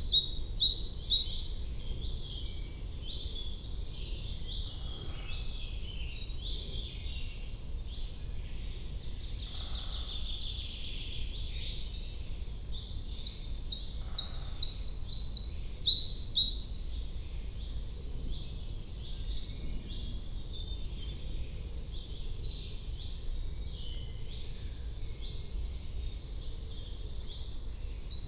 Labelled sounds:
Red-breasted Flycatcher (Ficedula parva)
- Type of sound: song